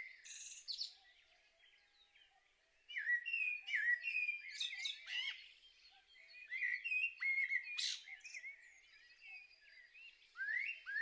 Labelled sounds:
Common Blackbird (Turdus merula)